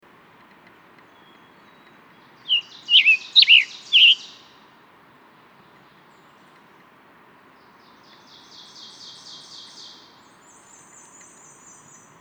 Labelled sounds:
Scarlet Tanager (Piranga olivacea)
- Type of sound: call, song
- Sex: male
- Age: adult
- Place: Lancy Brook Wetlands Brookline / Mason, Hillsborough County, New Hampshire, United States
- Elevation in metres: 110
- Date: 2020-05-16 10:00